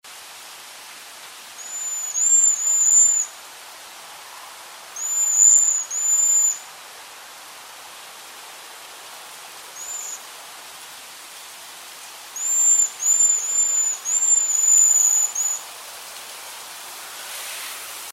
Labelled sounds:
Cedar Waxwing (Bombycilla cedrorum)
- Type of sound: call
- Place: Tama (near Burlington), Des Moines, Iowa, United States
- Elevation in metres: 220
- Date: 2018-12-11 15:00
- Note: About 40ft away in the top of a tree on the edge of the woods. 3-4 individuals